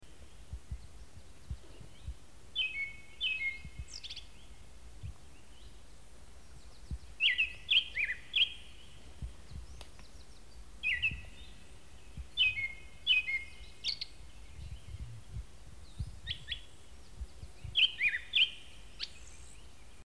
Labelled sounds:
Black Thrush (Turdus infuscatus)
- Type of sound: song
- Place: Ejido carrizal de Bravo, Mpio. Leonardo Bravo, Guerrero, Mexico., Mexico
- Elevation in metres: 2435
- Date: 2003-04-16 7:30